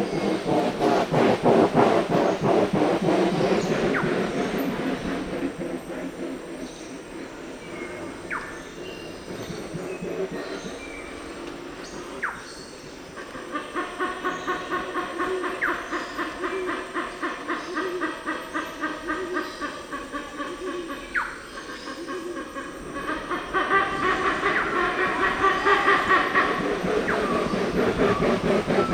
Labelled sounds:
Blyth's Hornbill (Rhyticeros plicatus)
- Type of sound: call
- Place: near Malagufuk, Klasow Valley, Sorong, Papua Barat, Indonesia
- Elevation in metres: 100
- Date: 2019-08-19 11:00